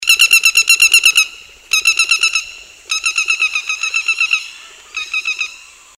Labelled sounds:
Greater Flameback (Chrysocolaptes guttacristatus)
- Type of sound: flight call
- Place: Kaeng Krachen National Park, Khao Pakarang, KM 7-12, Phetchaburi, Thailand
- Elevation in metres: 350
- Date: 2012-01-24
- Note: Several birds flying around back and forth across the road. Having gone over these with James Eaton I've changed the ID to Greater Flameback. In my trip report I mention having both in the same spot so it must have been a two bird scenario